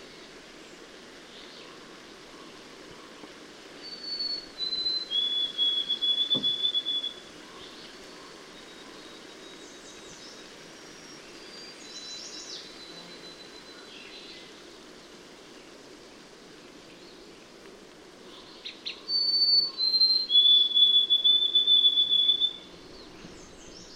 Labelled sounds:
White-throated Sparrow (Zonotrichia albicollis)
- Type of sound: song